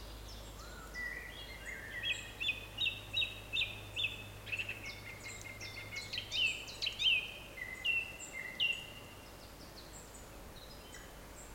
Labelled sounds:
Song Thrush (Turdus philomelos)
- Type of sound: song